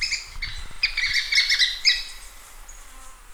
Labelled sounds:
Sulphur-bellied Tyrannulet (Mecocerculus minor)
- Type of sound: call
- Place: Napo: 'Cabañas San Isidro', 1-2 km SW Cosanga, Ecuador
- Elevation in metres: 2100
- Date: 2024-03-10 09:55